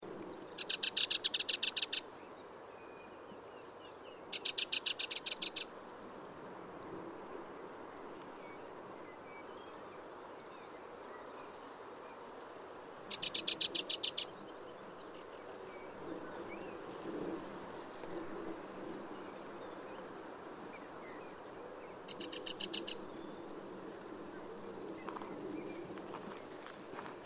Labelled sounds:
Sardinian Warbler (Curruca melanocephala)
- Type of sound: call
- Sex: male
- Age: adult
- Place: Collbató, El Baix Llobregat, Catalunya, Spain
- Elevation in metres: 360
- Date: 2021-04-17 09:00